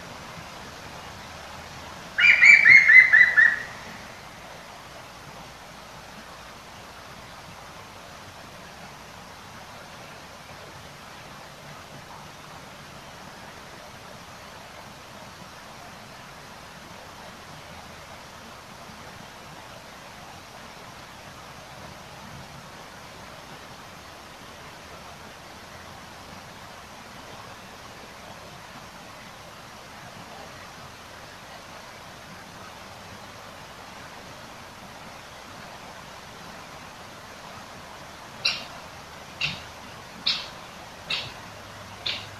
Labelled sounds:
European Green Woodpecker (Picus viridis)
- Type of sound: call